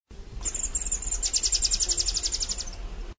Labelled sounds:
Common Bush Tanager (Chlorospingus flavopectus)
- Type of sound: call
- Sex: female, male
- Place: Parque Nacional Calilegua, Ledesma, Jujuy, Argentina
- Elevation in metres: 1000
- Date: 2003-09-06 11:00
- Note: Single call of a bird of unknown sex